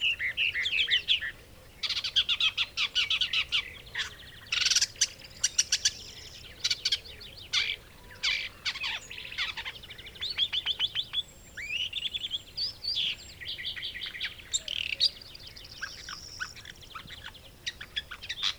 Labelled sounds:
Woodchat Shrike (Lanius senator)
- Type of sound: song